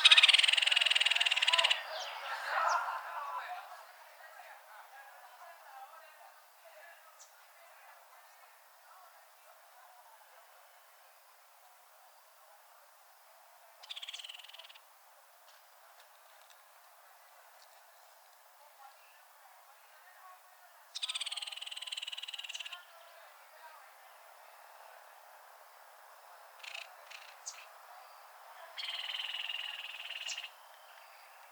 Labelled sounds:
Red-crowned Woodpecker (Melanerpes rubricapillus)